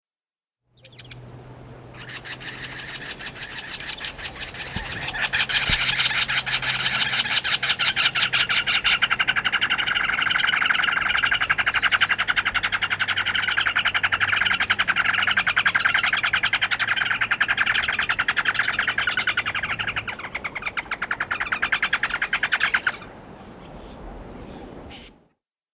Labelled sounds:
Brown Babbler (Turdoides plebejus)
- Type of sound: call, song
- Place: Maralal Town (near Maralal), Kirisia, Samburu County, Kenya
- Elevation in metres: 1900
- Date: 1990-11-23 07:45